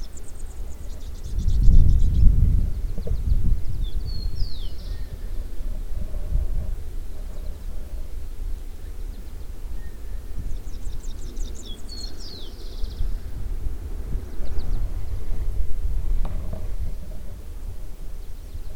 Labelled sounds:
Greater Yellow Finch (Sicalis auriventris)
- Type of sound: song